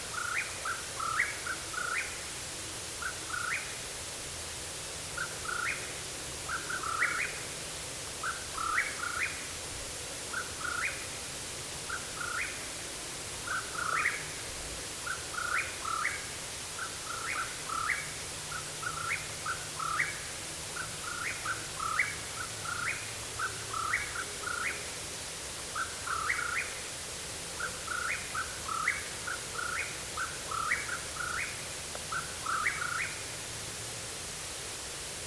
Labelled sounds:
Mexican Whip-poor-will (Antrostomus arizonae)
- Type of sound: song